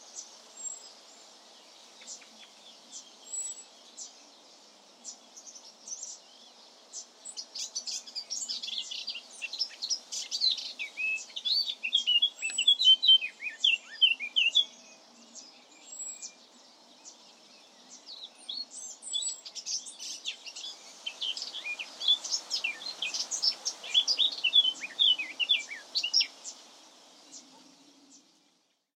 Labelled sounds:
Eurasian Blackcap (Sylvia atricapilla)
- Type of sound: song